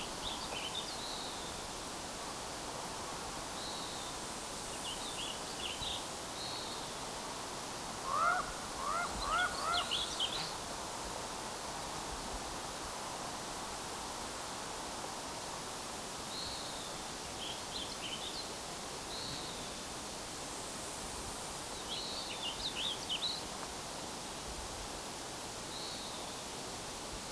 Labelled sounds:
Northern Raven (Corvus corax)
- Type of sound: call